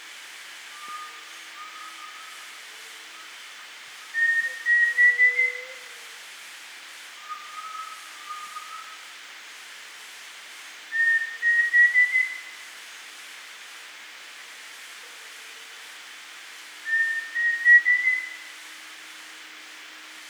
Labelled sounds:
Pheasant Cuckoo (Dromococcyx phasianellus)
- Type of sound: song